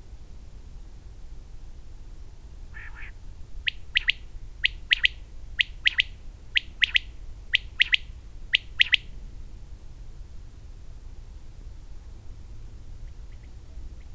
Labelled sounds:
Common Quail (Coturnix coturnix)
- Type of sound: song